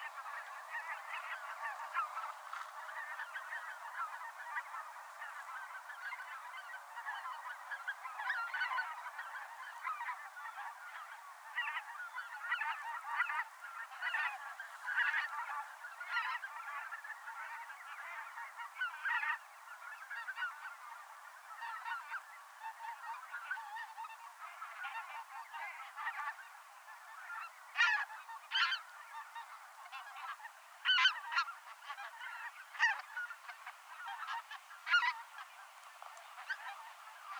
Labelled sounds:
Greater White-fronted Goose (Anser albifrons)
- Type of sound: flight call
- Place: Arrondissement Diksmuide (near Diksmuide), West Flanders, Flanders, Belgium
- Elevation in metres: 0
- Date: 2024-03-04 13:15
- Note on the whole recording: AUDACITY : ôté d'un rush / Filtre passe haut